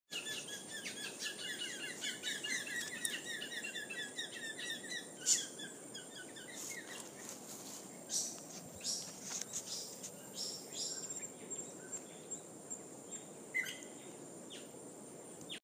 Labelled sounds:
Polynesian Wattled Honeyeater (Foulehaio carunculatus)
- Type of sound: alarm call
- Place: Mt. Tumutumu, Ofu, Manu'a, United States
- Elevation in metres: 220
- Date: 2016-01-21 12:00
- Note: This particular alarm was in response to the presence of a Long-tailed Cuckoo (heard at about 0:08). It was not heard by my field partner and I very often and it seemed to be reserved particularly for driving off perceived avian threats as far as we could tell